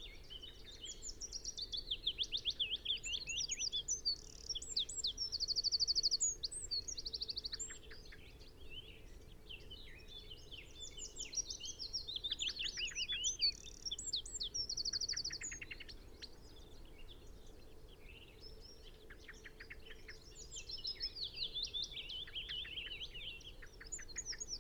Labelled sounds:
Willow Warbler (Phylloscopus trochilus)
- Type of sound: song